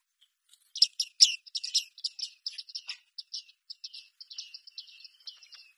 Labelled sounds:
Bearded Reedling (Panurus biarmicus)
- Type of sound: call, flight call
- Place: Station de baguage de Trunvel, France
- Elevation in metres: 10
- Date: 2020-09-26 12:30
- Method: in the hand
- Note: sound recorded during a ringing operation